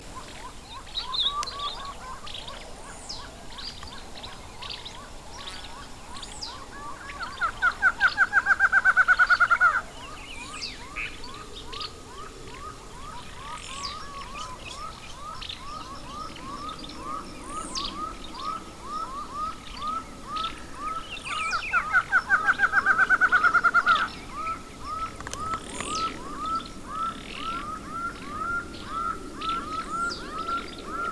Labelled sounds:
Laughing Falcon (Herpetotheres cachinnans)